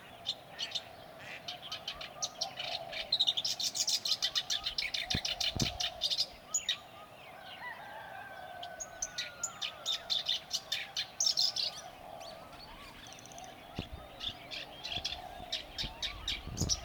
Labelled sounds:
Black-browed Reed Warbler (Acrocephalus bistrigiceps)
- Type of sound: song